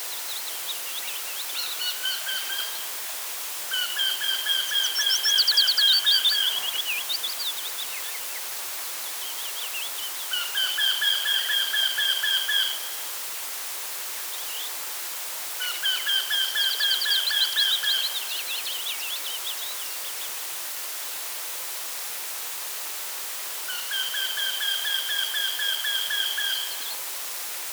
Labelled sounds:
Eurasian Wryneck (Jynx torquilla)
- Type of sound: song
- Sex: male
- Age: adult
- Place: Bakkejord, Tromsø, Norway
- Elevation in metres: 220
- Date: 2023-06-09 15:00
- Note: Displaying bird in birch/spruce plantation